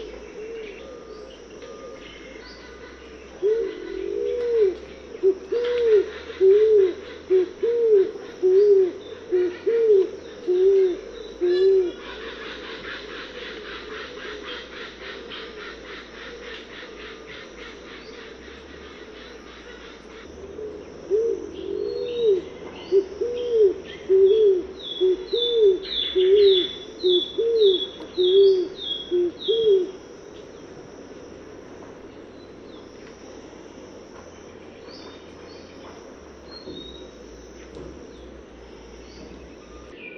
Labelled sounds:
Red-bellied Fruit Dove (Ptilinopus greyi)
- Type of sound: song